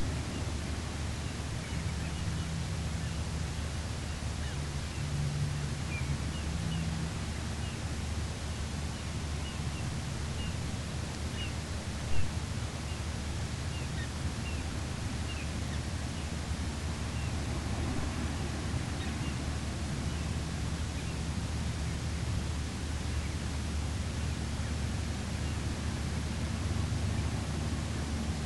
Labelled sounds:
Ruddy Turnstone (Arenaria interpres)
- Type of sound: nocturnal flight call